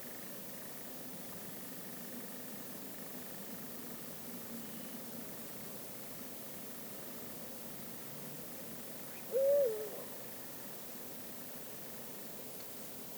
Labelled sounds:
Eurasian Eagle-Owl (Bubo bubo)
- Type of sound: song